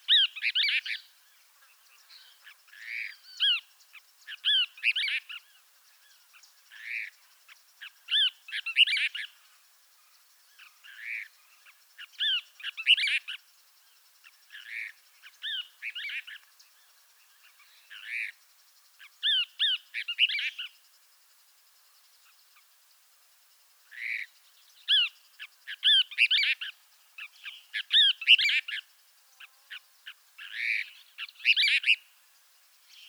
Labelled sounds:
Cassin's Kingbird (Tyrannus vociferans)